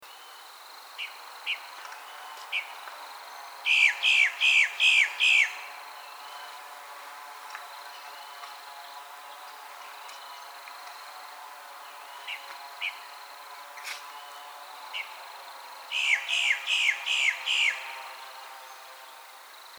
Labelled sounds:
Hooded Cuckooshrike (Coracina longicauda)
- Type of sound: call
- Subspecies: grisea
- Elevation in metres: 2700
- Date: 2013-07-25 08:10